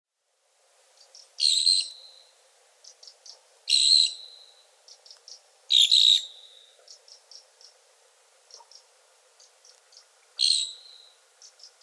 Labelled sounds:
Great Grey Shrike (Lanius excubitor)
- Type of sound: call, song, sub song
- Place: Lümanda vald, Saaremaa, Estonia
- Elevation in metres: 0
- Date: 2017-10-21 09:29